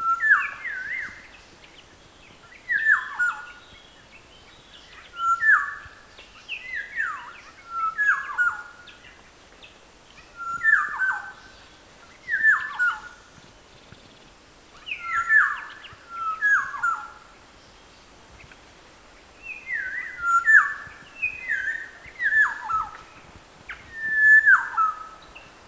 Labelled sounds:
Maroon Oriole (Oriolus traillii)
- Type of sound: song